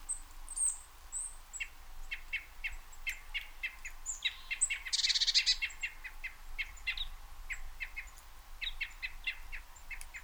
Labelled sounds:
Red Crossbill (Loxia curvirostra)